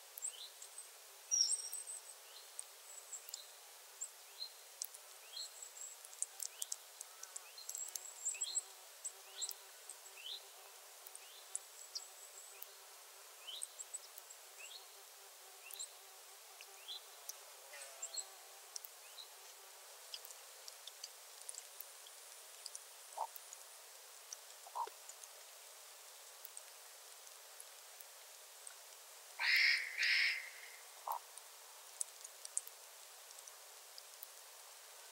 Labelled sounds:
Spotted Nutcracker (Nucifraga caryocatactes)
- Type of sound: call